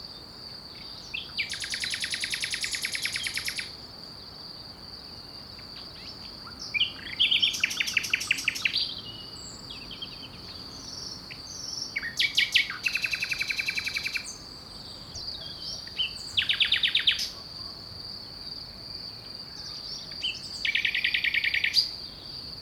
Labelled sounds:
Common Nightingale (Luscinia megarhynchos)
- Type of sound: song